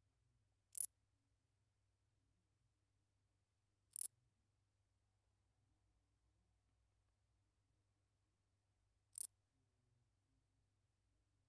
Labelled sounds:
Corsican Saddle Bush-cricket (Corsteropleurus chopardi)
- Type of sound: calling song